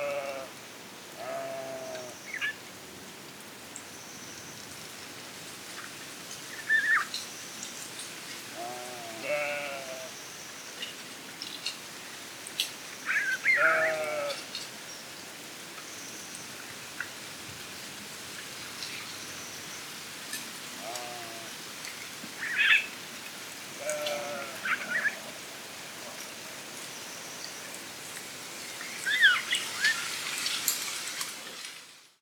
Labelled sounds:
Eurasian Golden Oriole (Oriolus oriolus)